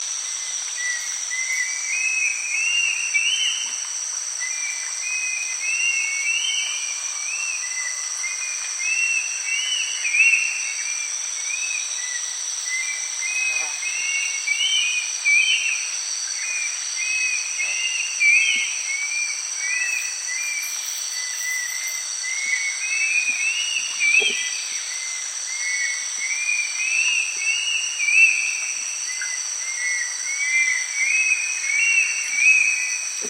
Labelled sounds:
Cinnamon Attila (Attila cinnamomeus)
- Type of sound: song
- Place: Montsinéry-Tonnegrande, Rivière des Cascades, French Guiana
- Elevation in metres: 10
- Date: 2018-12-16 06:00